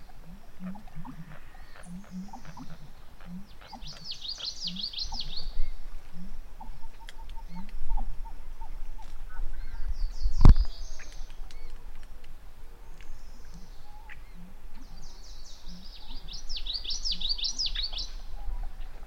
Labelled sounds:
American Bittern (Botaurus lentiginosus)
- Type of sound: song